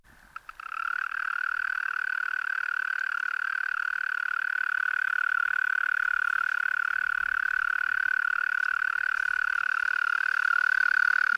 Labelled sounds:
European mole cricket (Gryllotalpa gryllotalpa)
- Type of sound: song
- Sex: male
- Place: Bloemendaal, Bloemendaal, Noord-Holland, Netherlands
- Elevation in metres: 0
- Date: 2002-05-29 21:30